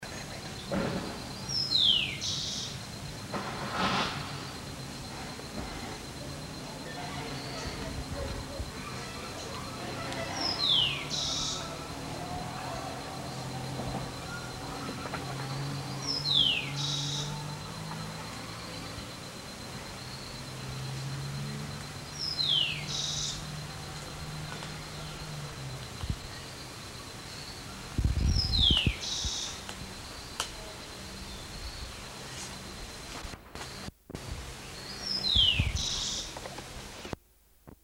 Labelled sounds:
Rufous-collared Sparrow (Zonotrichia capensis)
- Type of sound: song
- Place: Laguna de Pedro Palo, Tena, Cundinamarca, Colombia
- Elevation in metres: 2150
- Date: 2000-04-15 08:00